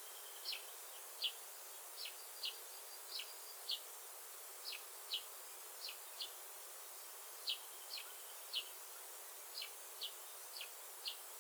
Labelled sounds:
Eurasian Tree Sparrow (Passer montanus)